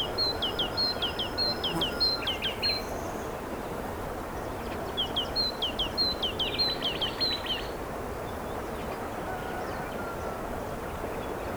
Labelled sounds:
Great Tit (Parus major)